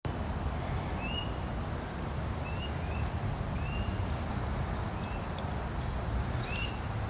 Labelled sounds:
Sharp-shinned Hawk (Accipiter striatus)
- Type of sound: call
- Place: Santa Cruz, Santa Cruz County, California, United States
- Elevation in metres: 170
- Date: 2020-07-16 18:16